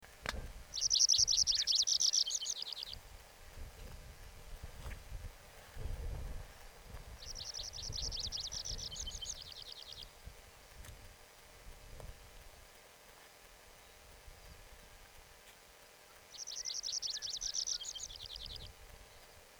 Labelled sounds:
Ochre-breasted Pipit (Anthus nattereri)
- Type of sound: song
- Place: Serra do Navio. Luminárias, Minas Gerais, Brazil
- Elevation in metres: 1200
- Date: 2013-10-20 06:24